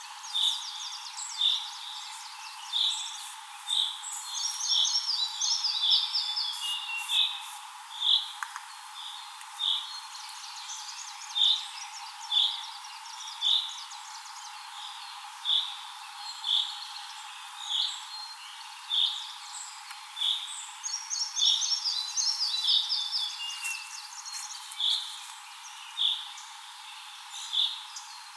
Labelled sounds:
Red-breasted Flycatcher (Ficedula parva)
- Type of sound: song